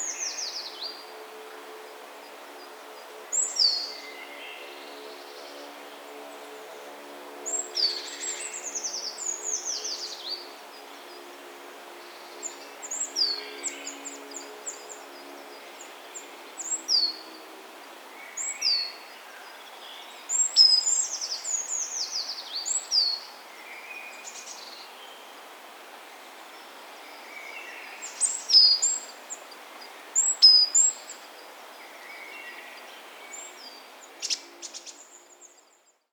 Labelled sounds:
Great Tit (Parus major)